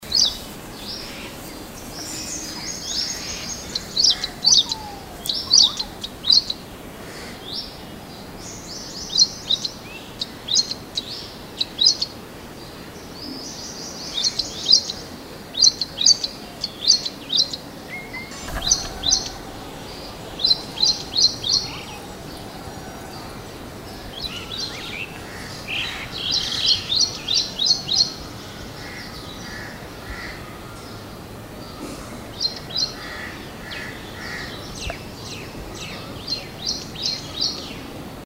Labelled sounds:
Ashy Prinia (Prinia socialis)
- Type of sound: song
- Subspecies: stewarti
- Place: The Estate, Sultanpur, Delhi, India
- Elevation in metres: 300
- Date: 2011-03-14
- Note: Singing from a branch in the gardens of our hotel